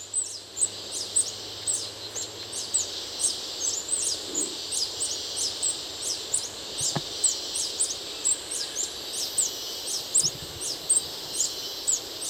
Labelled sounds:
Stripe-throated Hermit (Phaethornis striigularis)
- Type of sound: song